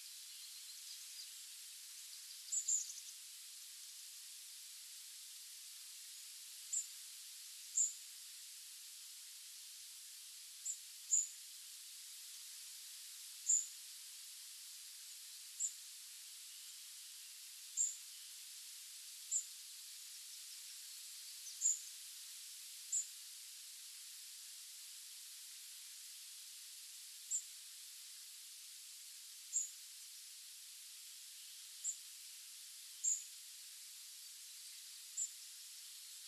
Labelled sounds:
Eurasian Wren (Troglodytes troglodytes)
- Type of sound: begging call